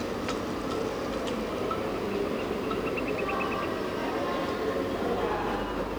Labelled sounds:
Eurasian Whimbrel (Numenius phaeopus)
- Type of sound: nocturnal flight call
- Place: Plaça Vila VNG - Catalunya, Spain
- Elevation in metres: 20
- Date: 2024-04-27 05:30